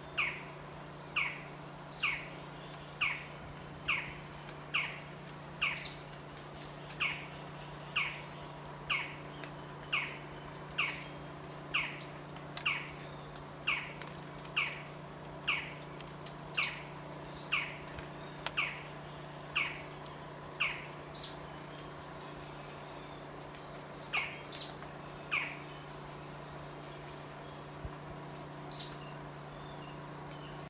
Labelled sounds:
Long-tailed Tapaculo (Scytalopus micropterus)
- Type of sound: call